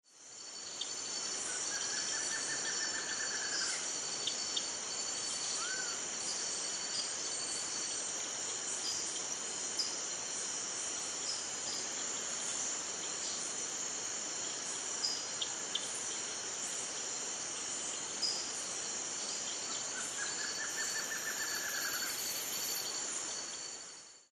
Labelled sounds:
Lined Antshrike (Thamnophilus tenuepunctatus)
- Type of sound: song
- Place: Bosque Protector Colonso, Tena, Napo, Ecuador
- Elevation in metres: 1100
- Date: 2011-12-10 09:00